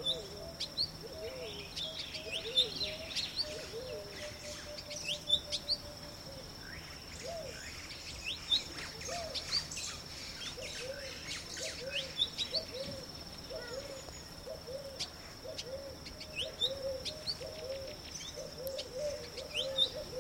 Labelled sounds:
Red-billed Firefinch (Lagonosticta senegala)
- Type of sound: song